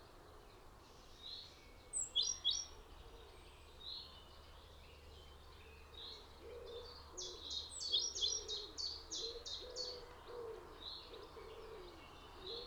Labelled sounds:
Common Chiffchaff (Phylloscopus collybita)
- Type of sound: song